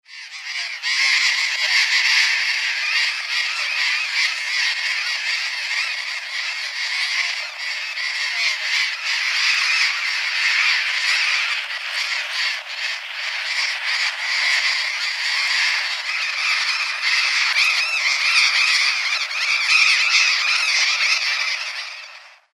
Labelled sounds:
Burrowing Parrot (Cyanoliseus patagonus)
- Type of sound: song
- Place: Bahia Blanca, Buenos Aires, Argentina